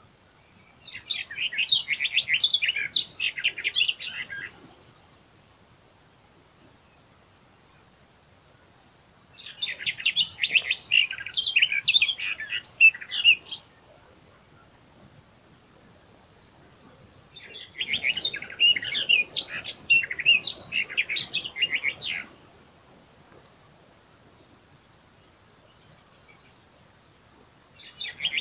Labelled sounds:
Barred Warbler (Curruca nisoria)
- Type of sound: song